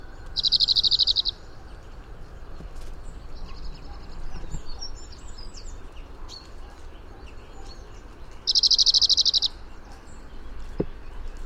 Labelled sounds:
Cirl Bunting (Emberiza cirlus)
- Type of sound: song
- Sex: male
- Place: Les Arcades, Nort-sur-Erdre, Loire-Atlantique, Pays de la Loire, France
- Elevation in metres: 20
- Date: 2016-01-08 09:30